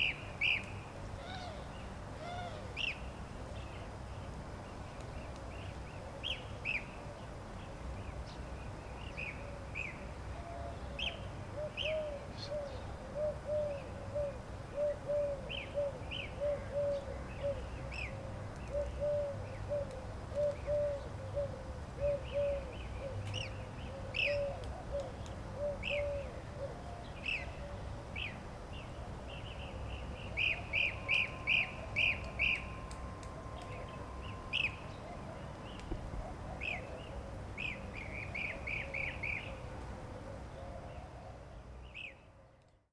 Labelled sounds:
Blue-cheeked Bee-eater (Merops persicus)
- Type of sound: call